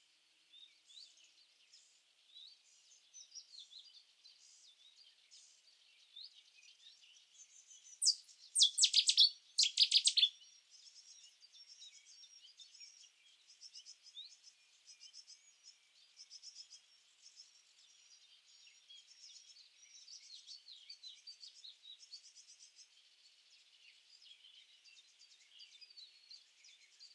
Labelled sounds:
Cetti's Warbler (Cettia cetti)
- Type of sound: song
- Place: Bernissart, Hainaut, Wallonie, Belgium
- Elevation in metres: 20
- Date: 2019-05-31 06:30